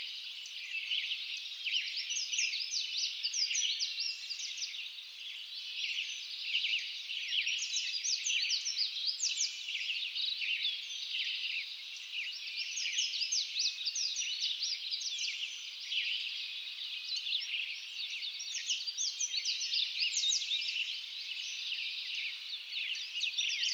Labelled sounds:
Red-faced Warbler (Cardellina rubrifrons)
- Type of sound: dawn song